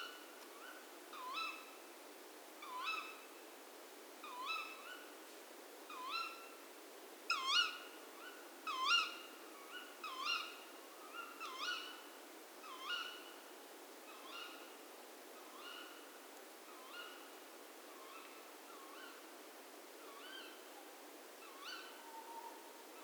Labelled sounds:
Tawny Owl (Strix aluco)